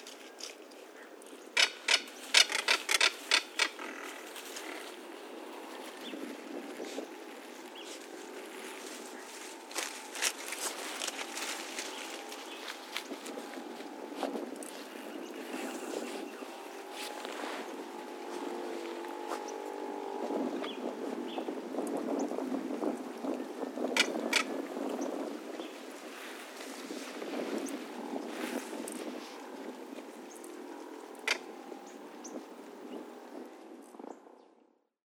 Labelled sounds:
Crested Caracara (Caracara plancus)
- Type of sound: call